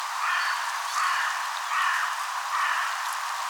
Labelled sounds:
Carrion Crow (Corvus corone)
- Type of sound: call
- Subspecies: orientalis
- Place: Baikal Ringing Station, Tankhoy, Irkutsk, Russian Federation
- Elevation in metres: 440
- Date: 2018-06-08 12:44